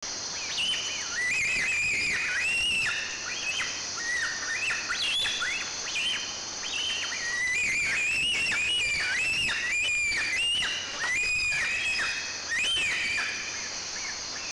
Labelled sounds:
Blue-throated Piping Guan (Pipile cumanensis)
- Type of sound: song
- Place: Rio Azul - RC Amarakaeri (Madre de Dios), Peru
- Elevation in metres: 400
- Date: 2008-05-06 16:00
- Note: After a successful attack by a black-and-white hawk eagle